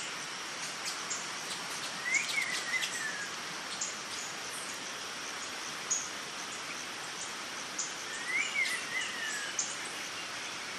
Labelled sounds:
Slate-colored Grosbeak (Saltator grossus)
- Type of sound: song